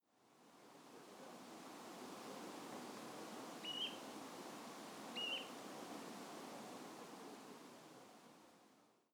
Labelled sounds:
Common Ringed Plover (Charadrius hiaticula)
- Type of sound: flight call
- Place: Iwik, Mauritania
- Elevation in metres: 0
- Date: 2017-01-26 23:38